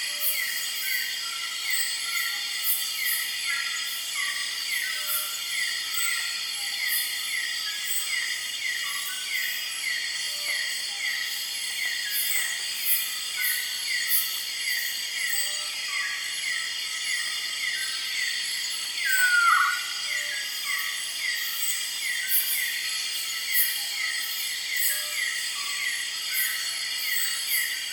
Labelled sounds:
Sunda Frogmouth (Batrachostomus cornutus)
- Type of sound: call